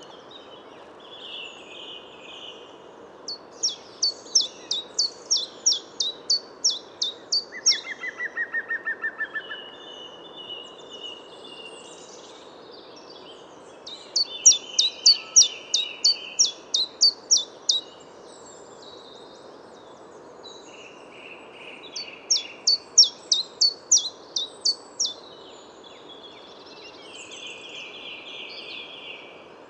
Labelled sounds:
Common Chiffchaff (Phylloscopus collybita)
- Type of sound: song